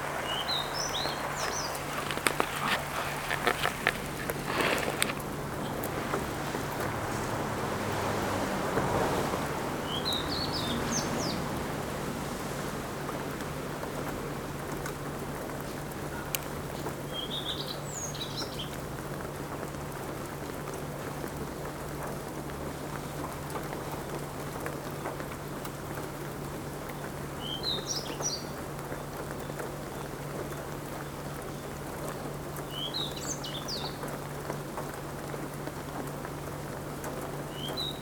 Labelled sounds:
Common Redstart (Phoenicurus phoenicurus)
- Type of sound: song